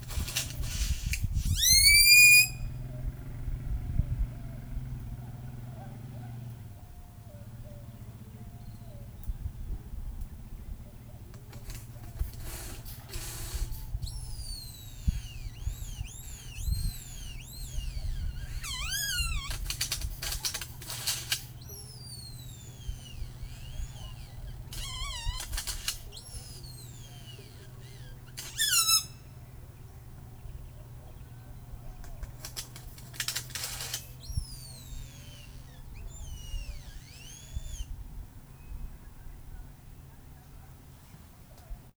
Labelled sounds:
Great-tailed Grackle (Quiscalus mexicanus)